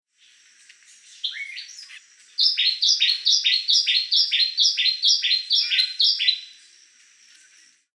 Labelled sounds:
Riverside Wren (Cantorchilus semibadius)
- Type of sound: song
- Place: Esquinas lodge, Piedras Blancas NP, Puntarenas, Costa Rica
- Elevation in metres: 100
- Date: 2010-03-22 10:00